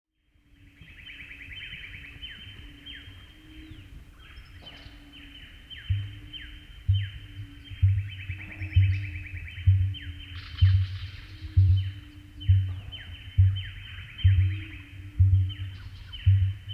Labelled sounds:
Emu (Dromaius novaehollandiae)
- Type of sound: song
- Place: The Pilliga, New South Wales, Australia
- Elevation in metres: 320
- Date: 2020-06-27 06:30